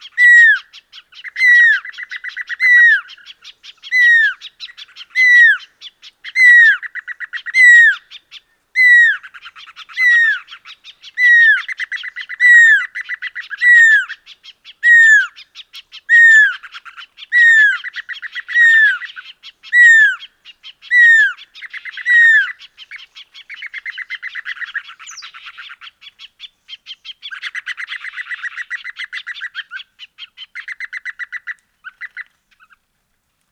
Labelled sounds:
Pearl-spotted Owlet (Glaucidium perlatum)
- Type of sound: song